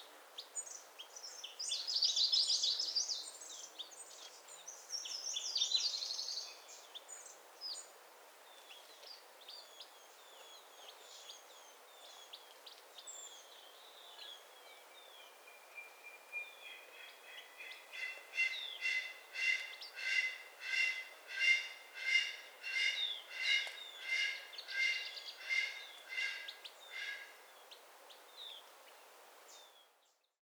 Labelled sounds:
Lady Amherst's Pheasant (Chrysolophus amherstiae)